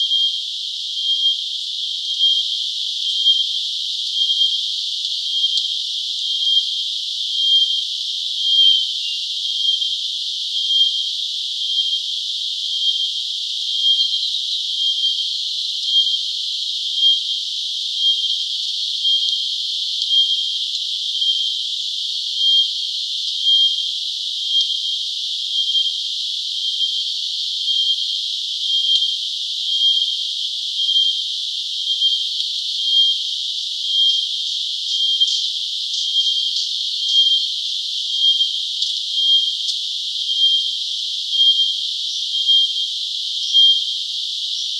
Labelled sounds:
Black-faced Rufous Warbler (Bathmocercus rufus)
- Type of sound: song
- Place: Agoro Agu Forest Reserve, Lamwo, Northern Region, Uganda
- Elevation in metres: 1900
- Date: 2016-08-07 07:05